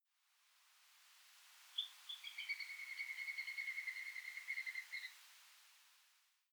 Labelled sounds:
Little Grebe (Tachybaptus ruficollis)
- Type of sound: call
- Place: Arnhem, Arnhem, Gelderland, Netherlands
- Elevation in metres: 10
- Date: 2017-05-11 00:38